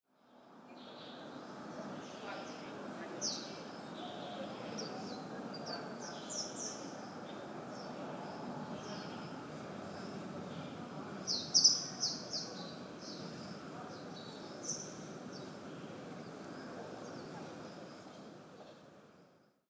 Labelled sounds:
Swinhoe's White-eye (Zosterops simplex)
- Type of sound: call, flight call
- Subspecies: simplex
- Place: Tianlin Community, Shanghai, China
- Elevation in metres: 10
- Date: 2022-09-22 14:00